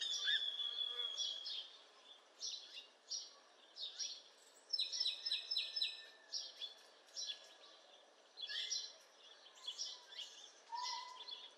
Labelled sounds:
Great-tailed Grackle (Quiscalus mexicanus)